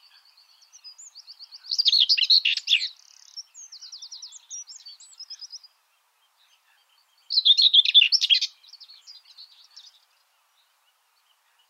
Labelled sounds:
Common Whitethroat (Curruca communis)
- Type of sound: song